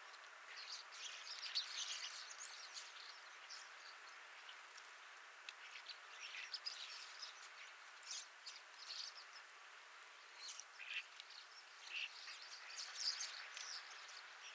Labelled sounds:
Common Starling (Sturnus vulgaris)